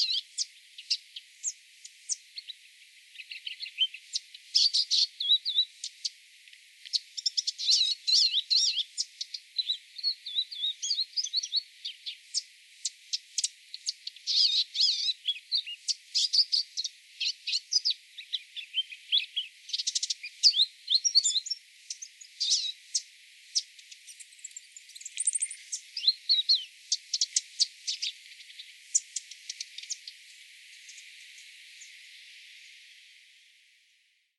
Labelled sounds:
Palestine Sunbird (Cinnyris osea)
- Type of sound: song